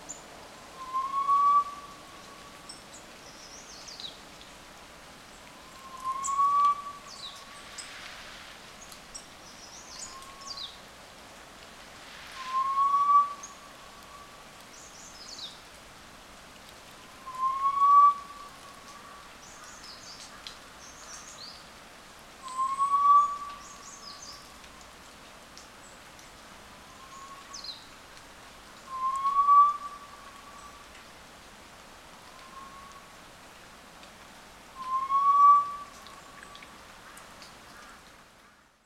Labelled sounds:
Hill Partridge (Arborophila torqueola)
- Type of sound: song